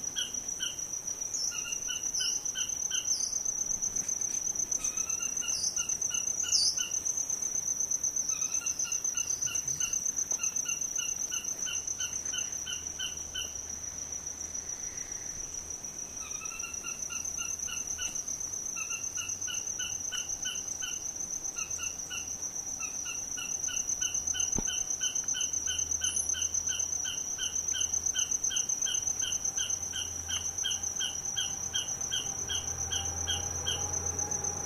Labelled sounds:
Narino Tapaculo (Scytalopus vicinior)
- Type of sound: song